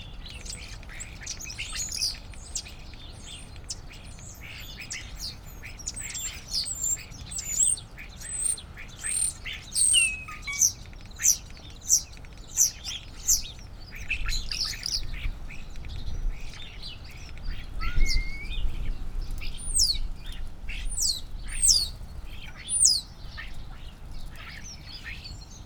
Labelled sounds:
Common Starling (Sturnus vulgaris)